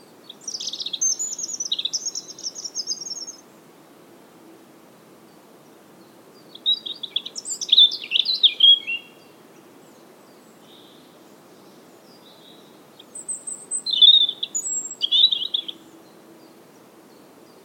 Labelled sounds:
European Robin (Erithacus rubecula)
- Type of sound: song